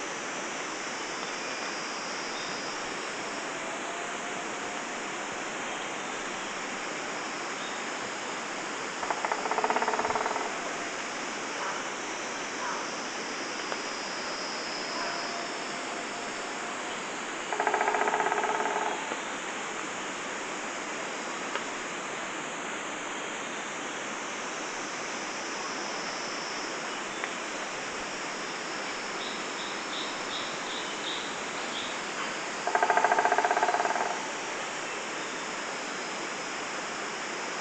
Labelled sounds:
White-backed Woodpecker (Dendrocopos leucotos)